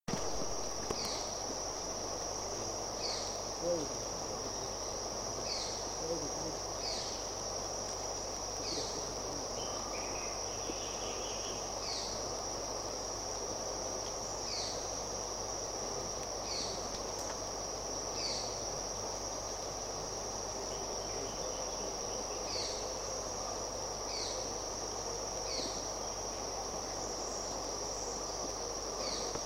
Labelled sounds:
Grey-throated Barbet (Gymnobucco bonapartei)
- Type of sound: call
- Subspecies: cinereiceps
- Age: adult
- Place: Buhoma, Bwindi Impenetrable Forest, Uganda
- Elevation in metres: 2300
- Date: 2018-05-22 16:00